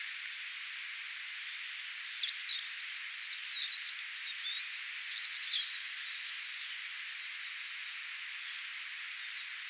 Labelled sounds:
Eurasian Siskin (Spinus spinus)
- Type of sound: call
- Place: Rechka Mishiha village at Baikal Ringing Station, Tankhoy, Irkutsk, Russian Federation
- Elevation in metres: 461
- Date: 2018-05-27 07:29